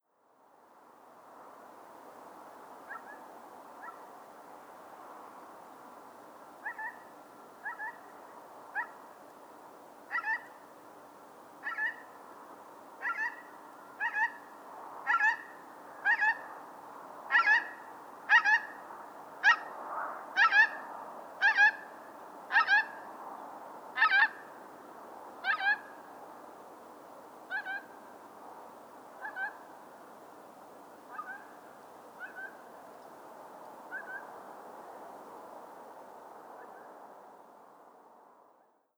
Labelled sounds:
Greater White-fronted Goose (Anser albifrons)
- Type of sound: nocturnal flight call
- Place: Tartu, Tartu City, Tartu maakond, Estonia
- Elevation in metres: 70
- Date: 2022-05-09 22:30